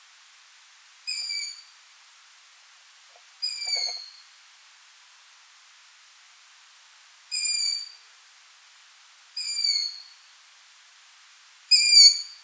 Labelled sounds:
Long-eared Owl (Asio otus)
- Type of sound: begging call